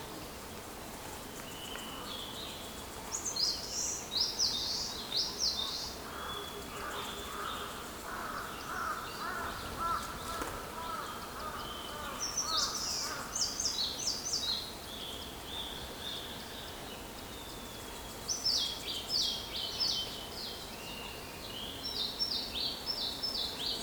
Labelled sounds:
Eastern Crowned Warbler (Phylloscopus coronatus)
- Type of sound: song